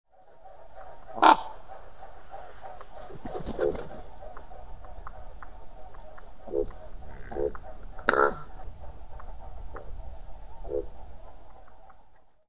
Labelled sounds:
Northern Raven (Corvus corax)
- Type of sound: call
- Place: Saunja, Noarootsi Parish, Lääne maakond, Estonia
- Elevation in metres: 0
- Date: 2017-03-11 12:32
- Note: Pair in nesting area Recorded from webcam White-tailed eagle (Merikotkas), Saunja bay, Lääne County, Estonia